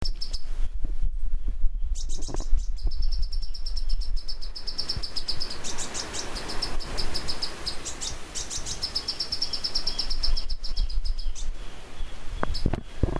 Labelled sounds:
Green-tailed Sunbird (Aethopyga nipalensis)
- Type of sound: call
- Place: Hopong (near Hkoche), Taunggyi, Shan, Myanmar
- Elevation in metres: 1400
- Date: 2023-01-14 08:30